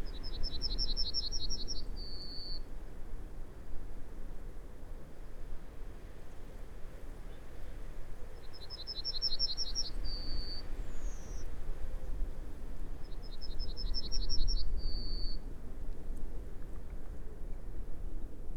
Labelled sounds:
Yellowhammer (Emberiza citrinella)